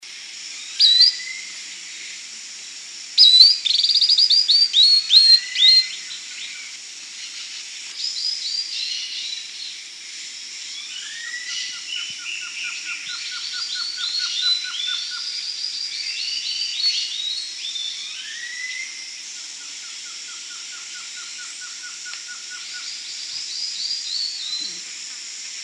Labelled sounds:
White-throated Jacamar (Brachygalba albogularis)
- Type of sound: song
- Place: Rio Chandless, Parque Estadual Chandless, Manoel Urbano, Acre, Brazil
- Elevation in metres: 220
- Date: 2008-02-20 9:10
- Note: DCB 605-15